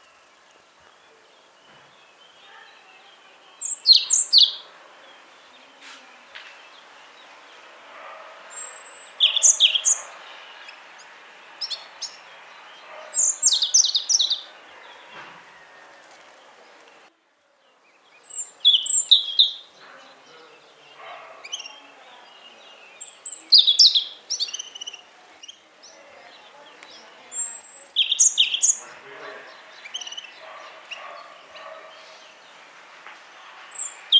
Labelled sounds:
European Robin (Erithacus rubecula)
- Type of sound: song